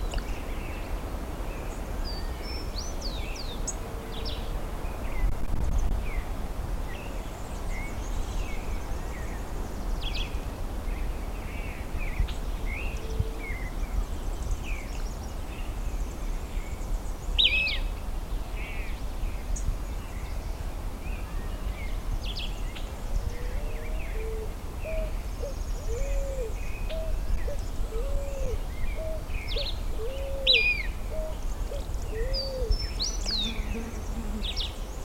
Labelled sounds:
Small-billed Elaenia (Elaenia parvirostris)
- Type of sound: call